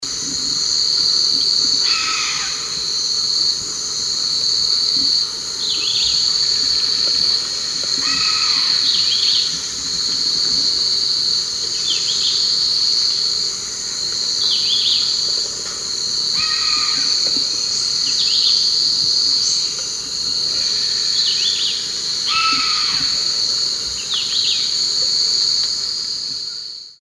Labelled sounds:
Black Caracara (Daptrius ater)
- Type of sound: call
- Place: Napo: "Yachana Lodge", Ecuador
- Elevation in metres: 300
- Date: 1996-09-11 08:30